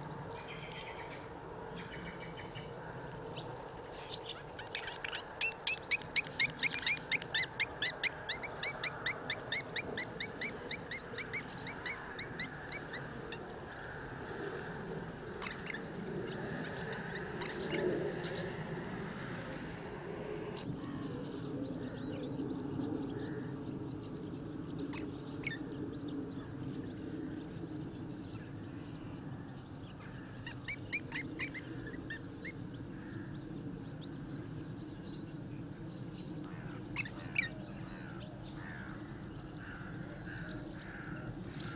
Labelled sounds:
European Green Woodpecker (Picus viridis)
- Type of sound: flight call